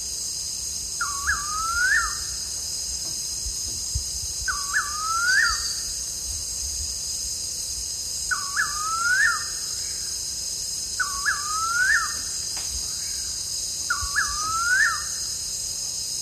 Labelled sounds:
Silky-tailed Nightjar (Antrostomus sericocaudatus)
- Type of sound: song